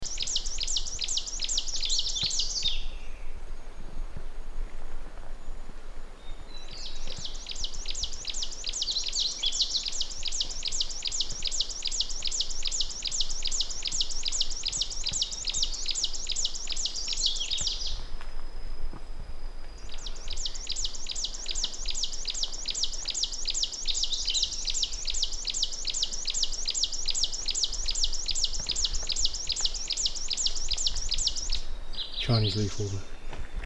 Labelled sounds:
Chinese Leaf Warbler (Phylloscopus yunnanensis)
- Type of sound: song
- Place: Tang Jia He Nature Reserve, Sichuan c2100m, China
- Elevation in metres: 2400
- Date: 2012-06-17 09:20
- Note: Typical song from the top of a tree. This species seems rare at this site, based on song